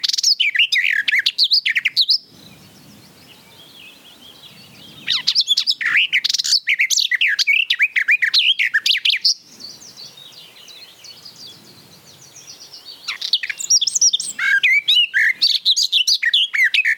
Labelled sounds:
Garden Warbler (Sylvia borin)
- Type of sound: song
- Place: De Zoom - Kalmthoutse Heide (near Kalmthout), Antwerpen, Vlaanderen, Belgium
- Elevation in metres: 20
- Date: 2019-05-11 00:00